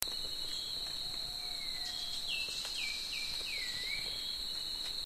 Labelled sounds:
Black-winged Saltator (Saltator atripennis)
- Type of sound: song
- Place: Honduras Alto, El Carmen, Serrania de los Yariguies, Colombia
- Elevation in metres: 1600
- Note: Former mystery 1023. Note: subspecies is of the little-studied and morphologically distinctive East Andes endemic. It also sounds a little different from some other recordings. See Donegan et al. 2007 Bull BOC for a discussion of the status of this population